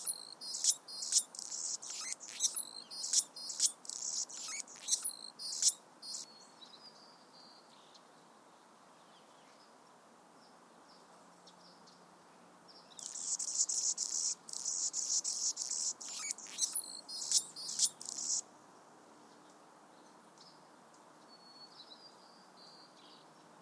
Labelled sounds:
Anna's Hummingbird (Calypte anna)